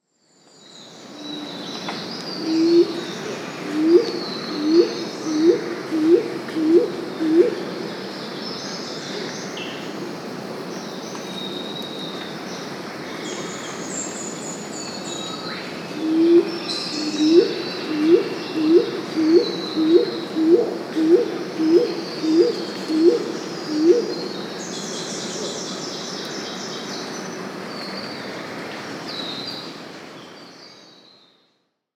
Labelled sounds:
Superb Fruit Dove (Ptilinopus superbus)
- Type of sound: song
- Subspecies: superbus
- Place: Mt Lewis, Atherton Tableland, Qld, Australia
- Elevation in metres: 1000
- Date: 2017-01-19 07:30